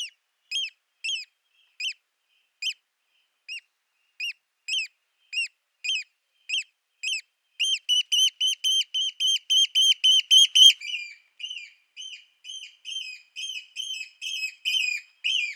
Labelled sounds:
Eurasian Oystercatcher (Haematopus ostralegus)
- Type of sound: alarm call